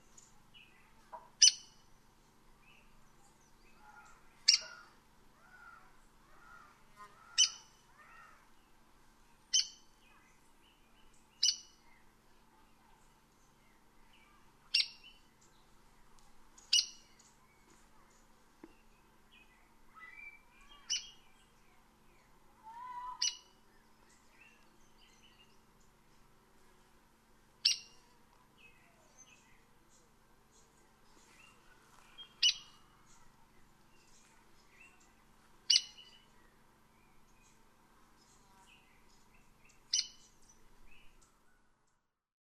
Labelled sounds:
Hairy Woodpecker (Leuconotopicus villosus)
- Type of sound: call